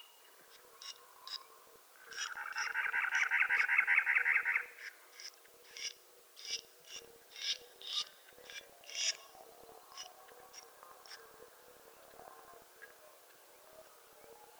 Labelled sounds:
Cactus Wren (Campylorhynchus brunneicapillus)